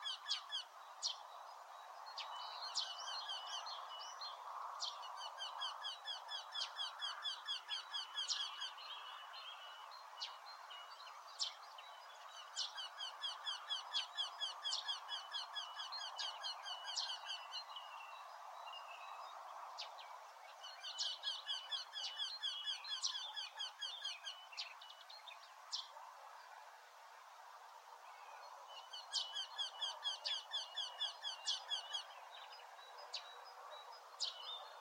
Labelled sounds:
Eurasian Wryneck (Jynx torquilla)
- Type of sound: song